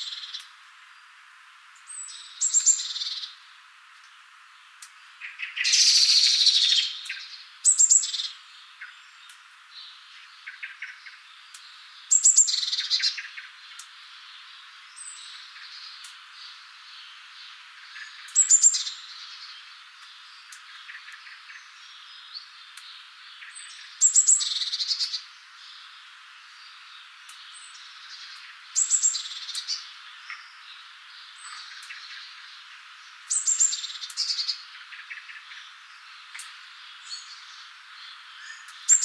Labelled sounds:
Eurasian Blue Tit (Cyanistes caeruleus)
- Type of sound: 'alarm angry'